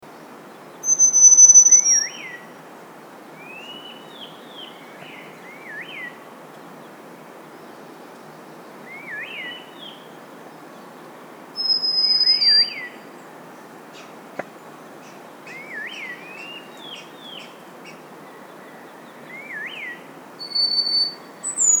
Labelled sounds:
Mountain Tailorbird (Phyllergates cucullatus)
- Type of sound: song
- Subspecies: coronatus
- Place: Mishmi Hills nr Muyudia Pass, Arunachal Pradesh, India
- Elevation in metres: 2650
- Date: 2013-04-08 12:55